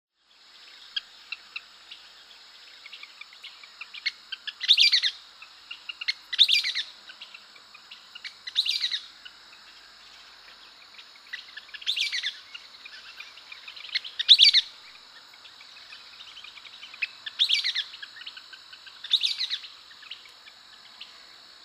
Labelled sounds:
Western Kingbird (Tyrannus verticalis)
- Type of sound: dawn song
- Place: San Ygnacio, Zapata Co, Texas, United States
- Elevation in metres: 90
- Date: 2015-05-11 05:27
- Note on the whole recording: in small town park with a number of Western Kingbirds, still dark out but park was lit